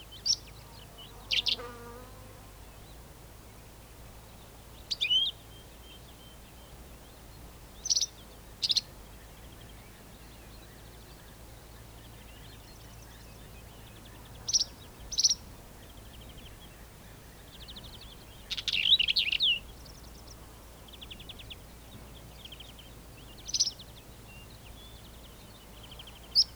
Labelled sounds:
Western Black-eared Wheatear (Oenanthe hispanica)
- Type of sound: song